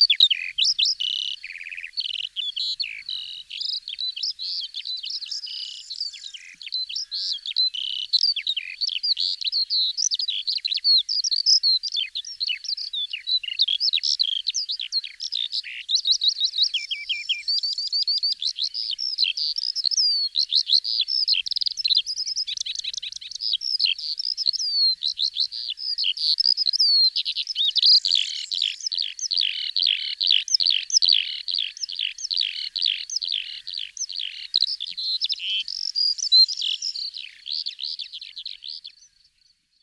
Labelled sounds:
Eurasian Skylark (Alauda arvensis)
- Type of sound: song